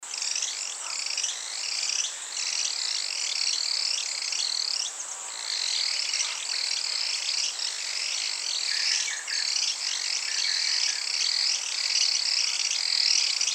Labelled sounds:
Chestnut-fronted Helmetshrike (Prionops scopifrons)
- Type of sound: call
- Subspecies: scopifrons
- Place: Arabuko-Sokoke Forest, Kenya
- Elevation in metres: 60
- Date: 2018-12-03 09:33